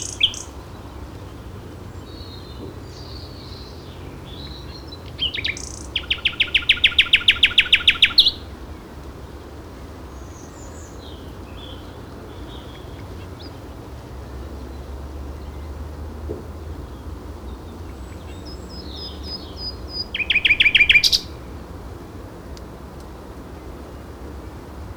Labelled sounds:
Common Nightingale (Luscinia megarhynchos)
- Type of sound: song